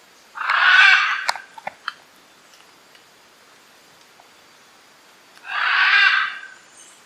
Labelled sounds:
Blue-and-yellow Macaw (Ara ararauna)
- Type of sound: flight call
- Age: adult
- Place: Sinop, Cascalheiras - Mato Grosso, Brazil
- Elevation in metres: 340
- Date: 2022-09-19 10:09
- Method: in the hand